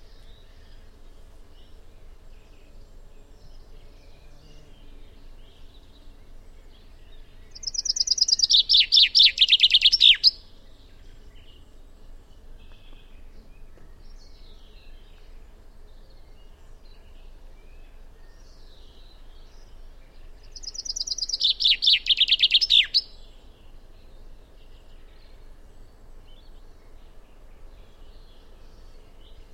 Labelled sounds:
Common Chaffinch (Fringilla coelebs)